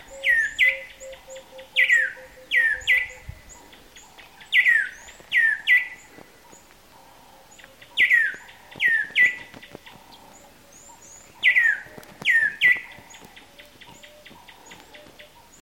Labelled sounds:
African Emerald Cuckoo (Chrysococcyx cupreus)
- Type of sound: song
- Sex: male
- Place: Choma, Southern, Zambia
- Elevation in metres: 1300
- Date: 2015-01-30 09:00
- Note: Song of male from within a tall tree